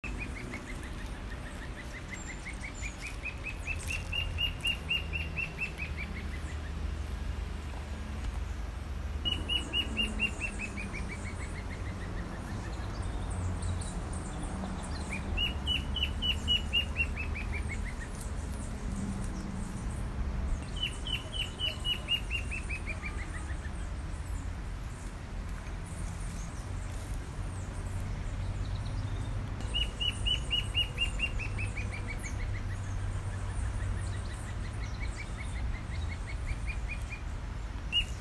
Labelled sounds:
Parker's Antbird (Cercomacroides parkeri)
- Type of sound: song
- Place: Bioparque Mariposario Bonita Farm, Dosquebradas, Risaralda, Colombia
- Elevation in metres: 1400
- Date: 2018-06-13 04:10